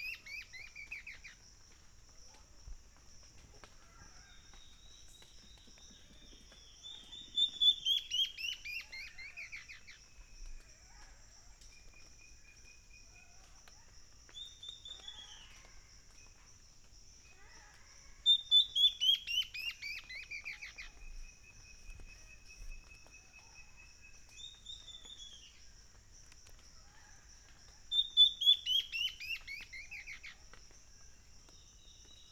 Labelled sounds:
Southern Chestnut-tailed Antbird (Sciaphylax hemimelaena)
- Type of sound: song